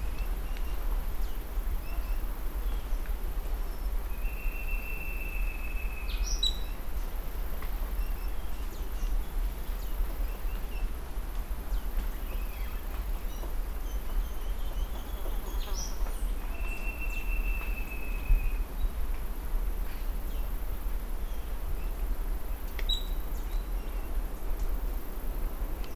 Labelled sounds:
Western Fire-eye (Pyriglena maura)
- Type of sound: song